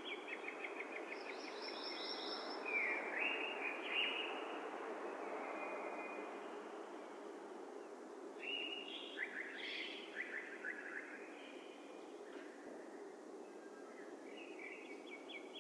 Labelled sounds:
Chinese Blackbird (Turdus mandarinus)
- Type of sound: dawn song